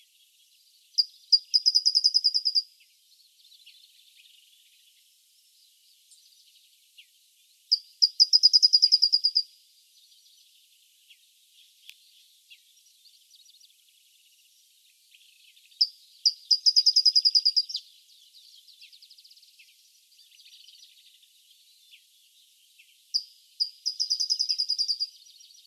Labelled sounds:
California Towhee (Melozone crissalis)
- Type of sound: song
- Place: Kitchen Creek Rd, south section, Cleveland National Forest, San Diego County, California, United States
- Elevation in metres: 1300
- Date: 2015-03-20 07:30